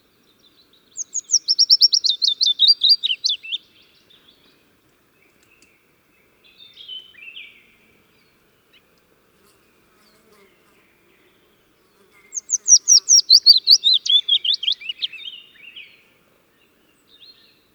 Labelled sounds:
Willow Warbler (Phylloscopus trochilus)
- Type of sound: song